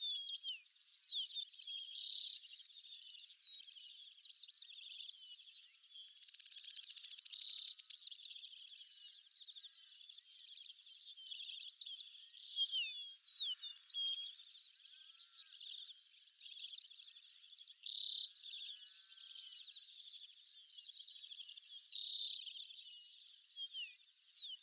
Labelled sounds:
Grasshopper Sparrow (Ammodramus savannarum)
- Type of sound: song